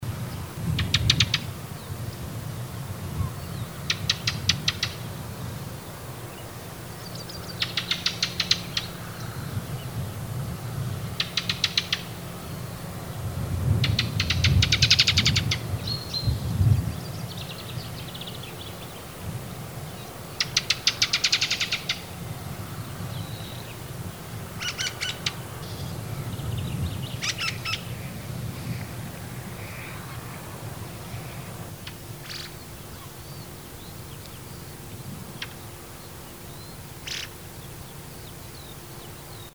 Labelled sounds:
Ring Ouzel (Turdus torquatus)
- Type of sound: calls of a male
- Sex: male
- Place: Samsø, Denmark
- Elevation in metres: 15
- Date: 1983-04-22
- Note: Tape ref. A_27-54,67-70,115-135